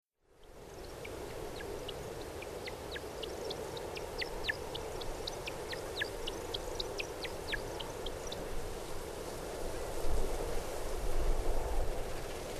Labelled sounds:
American Woodcock (Scolopax minor)
- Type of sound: croaking at end of evening bout of displaying
- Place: Huntingdon Valley, PA, United States
- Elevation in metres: 50
- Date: 2013-03-11 19:44